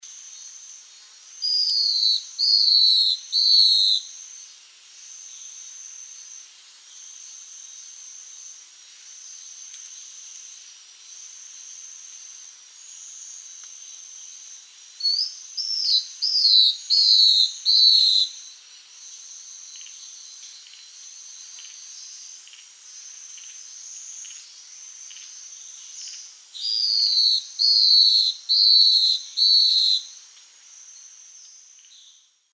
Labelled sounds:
Scaled Antbird (Drymophila squamata)
- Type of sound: song
- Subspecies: squamata
- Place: Estação Ecológica de Murici, Alagoas, Brazil
- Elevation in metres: 550
- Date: 2001-11-12 10:03